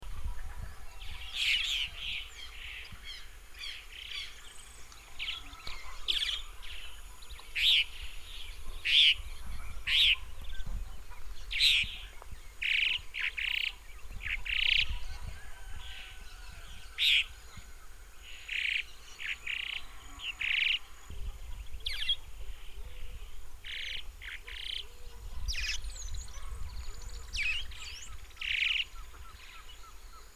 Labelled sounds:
Grey-breasted Martin (Progne chalybea)
- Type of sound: song
- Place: Forestal Belga (Cruce Caballero), San Pedro, Misiones, Argentina
- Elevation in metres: 420
- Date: 2019-10-14 10:00
- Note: BLL524-07 "AVES ARGENTINAS/AOP Inventario Fauna"